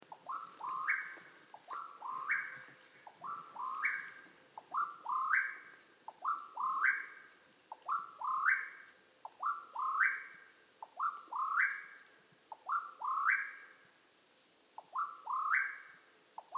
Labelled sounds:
Mexican Whip-poor-will (Antrostomus arizonae)
- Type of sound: excited call, song
- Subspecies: arizonae
- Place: Reserva de la Chara Pinta (Tufted Jay Preserve), Sinaloa, Mexico
- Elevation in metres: 2100
- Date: 2019-04-21 05:46
- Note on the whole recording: includes an excited call (froglike) at end, after 4:50